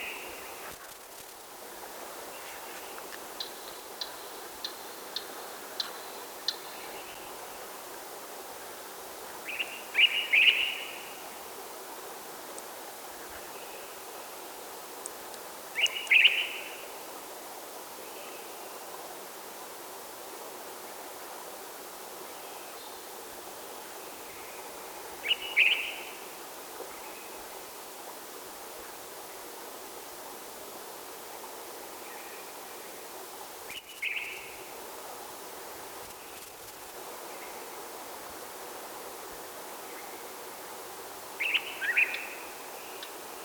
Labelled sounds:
White-spectacled Bulbul (Pycnonotus xanthopygos)
- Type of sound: song